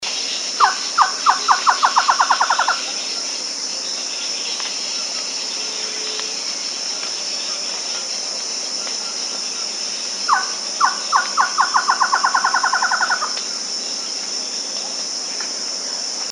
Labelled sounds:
Castelnau's Antshrike (Thamnophilus cryptoleucus)
- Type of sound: song
- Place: Sacha Lodge, Rio Napo, Orellana, Ecuador
- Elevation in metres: 250
- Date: 2007-08-25 07:35
- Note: On a river island in the Rio Napo. Response to playback